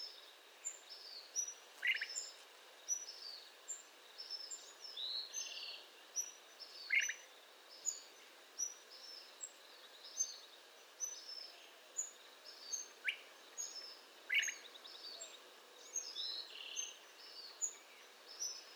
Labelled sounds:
Brown-crested Flycatcher (Myiarchus tyrannulus)